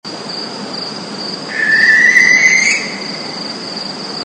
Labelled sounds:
Western Barn Owl (Tyto alba)
- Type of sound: call
- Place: Cape Town (near De Velde, Somerset West), Cape Town, Western Cape, South Africa
- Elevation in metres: 10
- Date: 2020-04-13 22:00